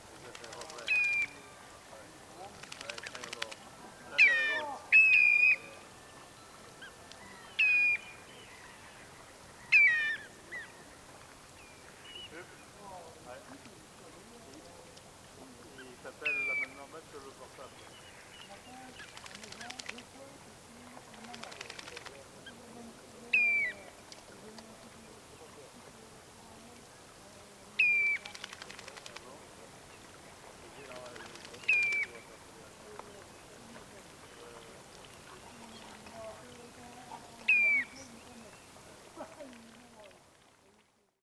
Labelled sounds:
Common Redshank (Tringa totanus)
- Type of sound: call